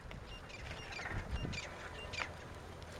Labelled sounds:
Grey Francolin (Ortygornis pondicerianus)
- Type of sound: call
- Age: adult
- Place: Bardhaman, West Bengal, India
- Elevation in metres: 90
- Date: 2014-06-17 09:53